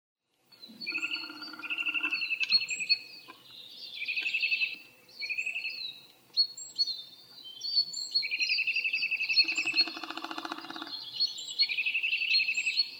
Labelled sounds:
Eurasian Three-toed Woodpecker (Picoides tridactylus)
- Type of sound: drumming
- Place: Fiby Urskog, Uppland, Sweden
- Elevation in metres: 50
- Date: 2011-04-24 06:05
- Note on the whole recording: Birds also seen. Pair in top of spruce with male drumming. Same birds as in XC83282 and XC83283